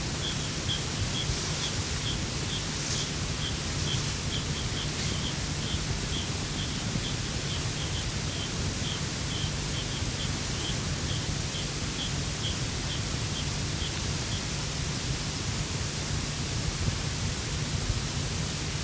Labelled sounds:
Vilcabamba Tapaculo (Scytalopus urubambae)